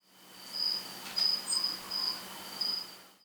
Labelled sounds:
European Robin (Erithacus rubecula)
- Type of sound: nocturnal flight call
- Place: Sagres, Vila do Bispo, Faro, Portugal
- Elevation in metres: 40
- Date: 2023-10-05 00:30